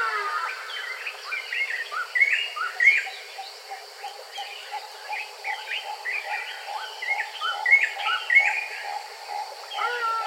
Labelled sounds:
White-browed Robin-Chat (Cossypha heuglini)
- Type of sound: call